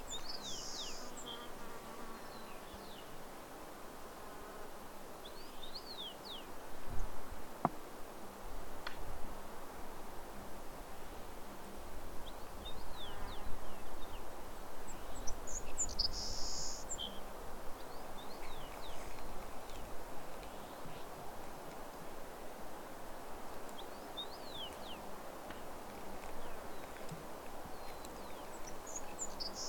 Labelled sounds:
Savannah Sparrow (Passerculus sandwichensis)
- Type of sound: song